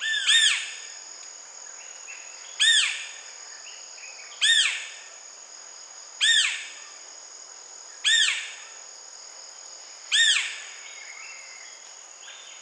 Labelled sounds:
Blue-winged Pitta (Pitta moluccensis)